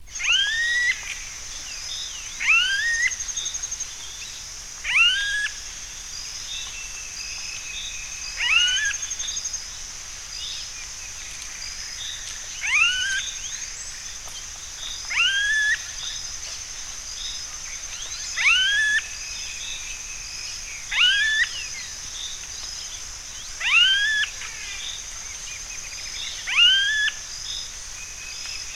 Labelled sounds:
Smooth-billed Ani (Crotophaga ani)
- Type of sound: call
- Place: Boa Nova humid area, Bahia, Brazil
- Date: 2004-02-04 18:00
- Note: ID certainty 100%. (Archiv. tape 307 side A track 40 seq. A)